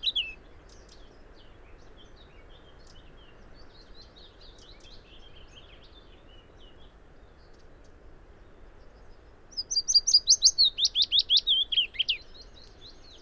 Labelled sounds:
Willow Warbler (Phylloscopus trochilus)
- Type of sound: song